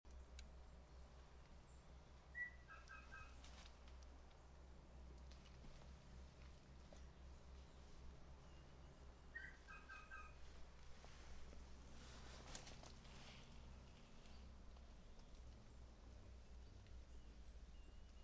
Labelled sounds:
Bay Antpitta (Grallaria capitalis)
- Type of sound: song
- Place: Huánuco: Paty Trail, Peru
- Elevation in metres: 2300
- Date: 2016-08-06 07:30